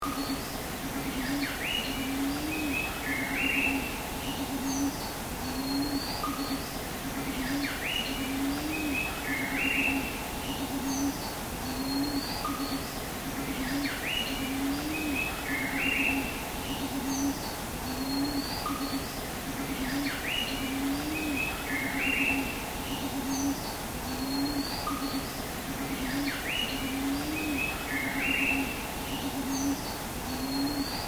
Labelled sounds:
African Olive Pigeon (Columba arquatrix)
- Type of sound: song
- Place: Kimhandu Hill, Kipalu camp, Uluguru South F.R, Morogoro Region, Tanzania
- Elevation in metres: 2145
- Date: 1992-10-22 06:00
- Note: This is a bit fast song - faster than usually. Listen for the coarse/deep series of 'rOOoouh-rOOoouh-rOOoouh' almost rolling. Often very difficult to hear in the forest as it cannot be heard over a great distance